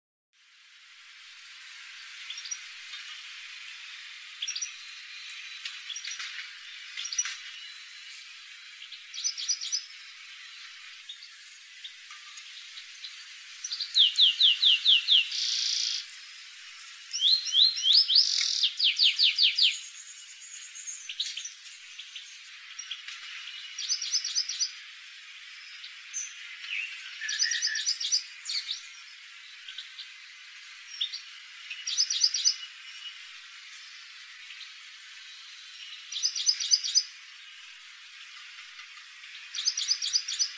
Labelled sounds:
European Goldfinch (Carduelis carduelis)
- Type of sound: song
- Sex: male
- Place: Laarne, East Flanders, Flemish Region, Belgium
- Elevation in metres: 10
- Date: 2012-05-14 15:00
- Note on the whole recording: Locatie: Kalkendorp, woongebied met tuin en hoogstam fruitbomen